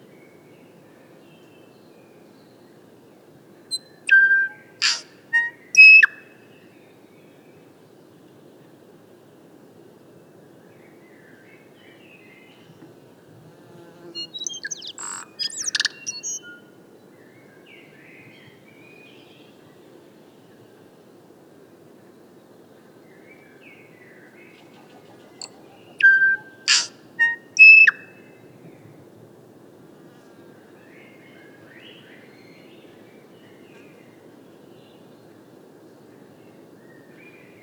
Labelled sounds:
Tui (Prosthemadera novaeseelandiae)
- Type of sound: song